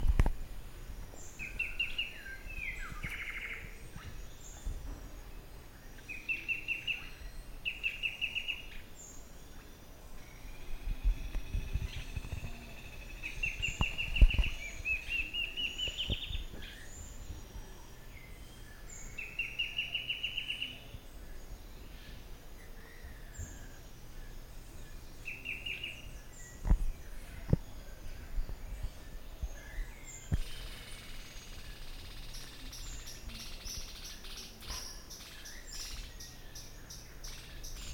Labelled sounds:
Dusky Antbird (Cercomacroides tyrannina)
- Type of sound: song
- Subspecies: crepera
- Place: Rincon De la Vieja NP, Costa Rica
- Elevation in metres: 700
- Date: 2022-04-18 07:00